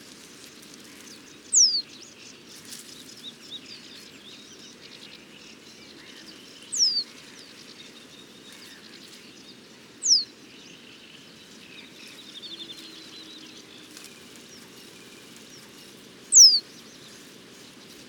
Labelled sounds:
Common Reed Bunting (Emberiza schoeniclus)
- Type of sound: call
- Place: Liepājas ezers, Maiļrags, Latvia
- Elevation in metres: 0
- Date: 2006-06-23 08:20